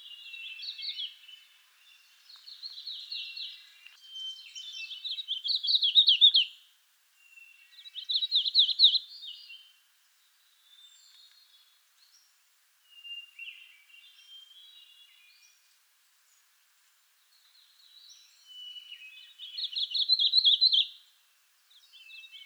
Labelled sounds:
Painted Whitestart (Myioborus pictus)
- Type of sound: duet